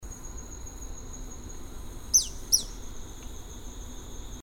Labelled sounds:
Whiskered Myiobius (Myiobius barbatus)
- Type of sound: call
- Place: Reserva Ecológica de Guapiaçu, RJ, Brazil
- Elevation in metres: 120
- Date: 2001-03-12 16:09
- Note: secondary growth